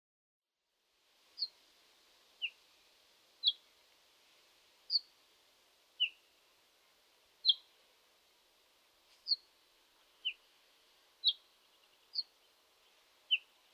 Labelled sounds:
Ortolan Bunting (Emberiza hortulana)
- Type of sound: call
- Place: Elverum, Hedmark, Norway
- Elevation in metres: 170
- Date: 2013-06-03 21:00